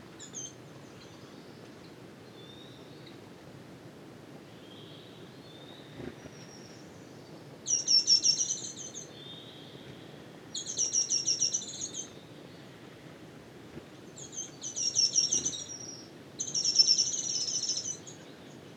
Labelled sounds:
White-browed Fulvetta (Fulvetta vinipectus)
- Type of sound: call